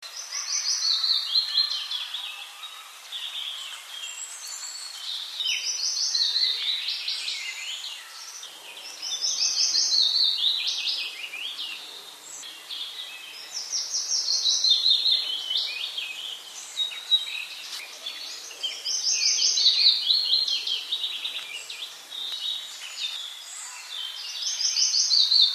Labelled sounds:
Willow Warbler (Phylloscopus trochilus)
- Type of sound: song
- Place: Königstuhl Heidelberg, Germany
- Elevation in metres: 500
- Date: 2018-05-11 08:30